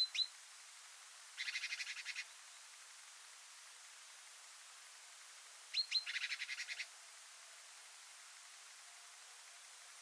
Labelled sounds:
Great Tit (Parus major)
- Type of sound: call